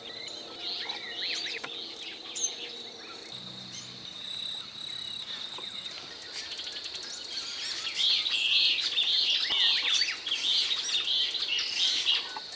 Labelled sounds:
Yellow-bellied Elaenia (Elaenia flavogaster)
- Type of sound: song
- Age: adult
- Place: Caturaí-Goiás Rio dos peixes, Brazil
- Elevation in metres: 700
- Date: 2023-05-07 7:31
- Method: in the hand